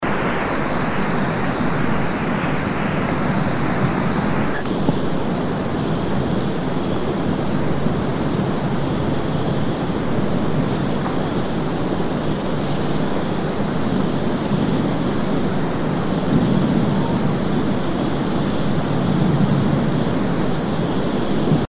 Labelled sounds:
Sumba Brown Flycatcher (Muscicapa segregata)
- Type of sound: call
- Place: Lewa, Sumba, Indonesia
- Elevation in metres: 300
- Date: 1998-10-29